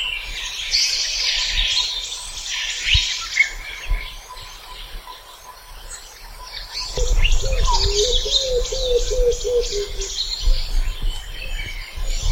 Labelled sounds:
Eastern Bronze-naped Pigeon (Columba delegorguei)
- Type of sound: song